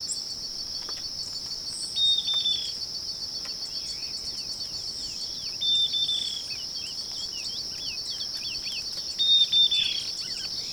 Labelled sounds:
Southern Beardless Tyrannulet (Camptostoma obsoletum)
- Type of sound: song
- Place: Reserva Natural La Montaña del Ocaso, Quimbaya, Quindío, Colombia
- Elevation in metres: 1000
- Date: 2013-01-09 07:30